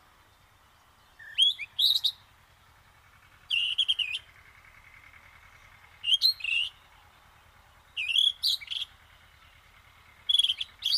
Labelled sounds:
Rufous-tailed Scrub Robin (Cercotrichas galactotes)
- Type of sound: song